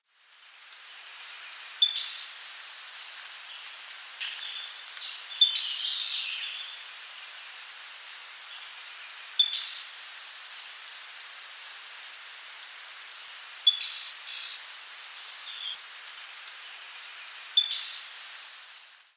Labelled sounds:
Riverside Wren (Cantorchilus semibadius)
- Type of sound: call
- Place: Talari Mountain Lodge, Costa Rica
- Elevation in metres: 850
- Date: 2019-07-22 07:00